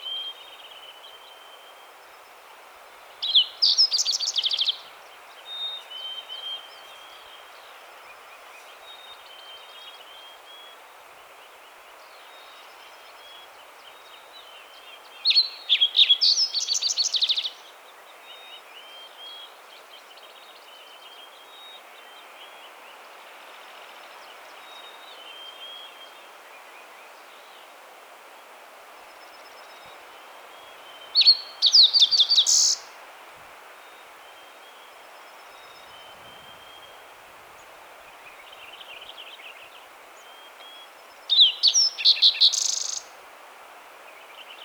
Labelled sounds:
Green-tailed Towhee (Pipilo chlorurus)
- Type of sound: song